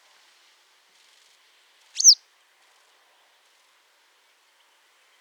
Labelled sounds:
Western Yellow Wagtail (Motacilla flava)
- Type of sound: flight call
- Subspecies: flava
- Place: Tiercé, Maine-et-Loire, Pays de la Loire, France
- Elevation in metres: 20
- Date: 2019-05-25 02:00